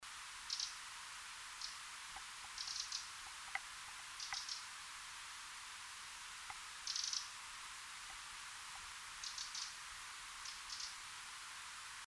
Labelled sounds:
Eurasian Wren (Troglodytes troglodytes)
- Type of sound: call
- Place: Meadow Nannhofen, Oberbayern, Bayern, Germany
- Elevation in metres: 550
- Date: 2017-08-25 09:30